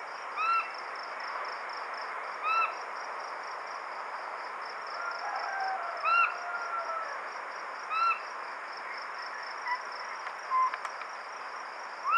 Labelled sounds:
Simeulue Scops Owl (Otus umbra)
- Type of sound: call